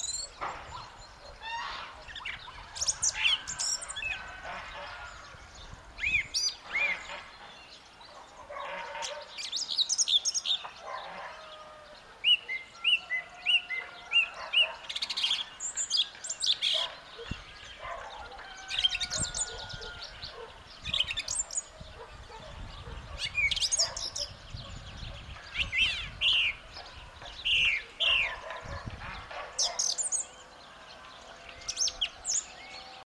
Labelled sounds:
Song Thrush (Turdus philomelos)
- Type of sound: song